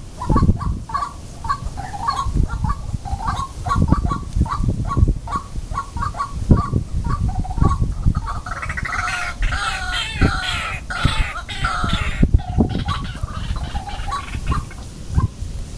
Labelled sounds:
White-breasted Waterhen (Amaurornis phoenicurus)